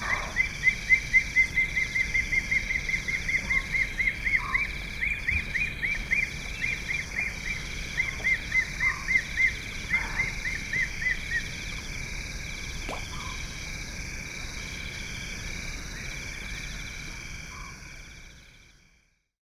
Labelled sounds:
Spotted Thick-knee (Burhinus capensis)
- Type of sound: song